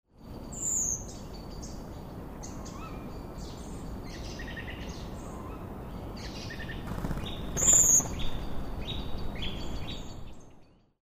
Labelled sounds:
Redwing (Turdus iliacus)
- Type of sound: flight call, nocturnal flight call, wings
- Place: Gmina Leszno (near Leszno), Powiat warszawski zachodni, mazowieckie, Poland
- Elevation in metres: 90
- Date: 2020-03-21 06:00